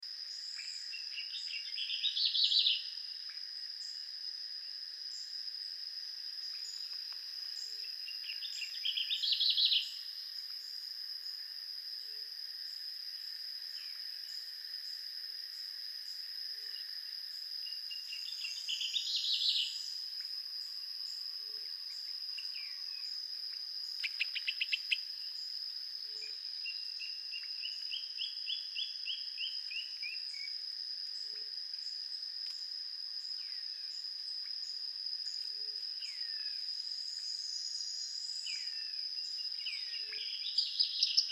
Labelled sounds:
Two-banded Warbler (Myiothlypis bivittata)
- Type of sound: call, duet, song
- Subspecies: bivittata
- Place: Refugio Volcanes, Samaipata, Florida, Santa Cruz Department, Bolivia
- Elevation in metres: 1000
- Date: 2021-11-23 06:29